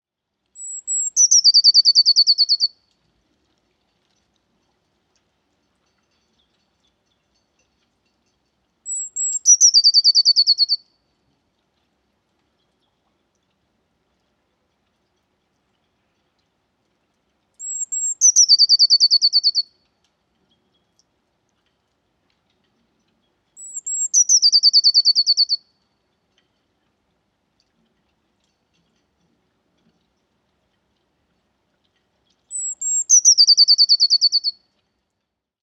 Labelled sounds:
Eurasian Blue Tit (Cyanistes caeruleus)
- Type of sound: song
- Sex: male
- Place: Bådahällan, Umeå Municipality, Västerbotten County, Sweden
- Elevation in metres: 0
- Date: 2023-02-14 15:00